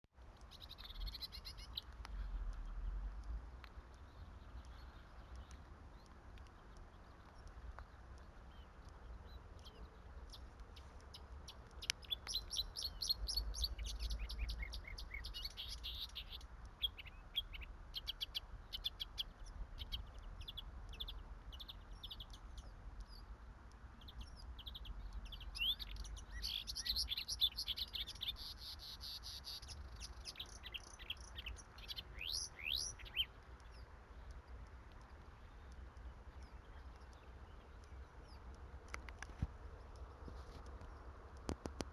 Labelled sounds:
Marsh Warbler (Acrocephalus palustris)
- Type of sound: song
- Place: Sint-Truiden, Limburg, Vlaanderen, Belgium
- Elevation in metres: 40
- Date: 2018-05-25 09:49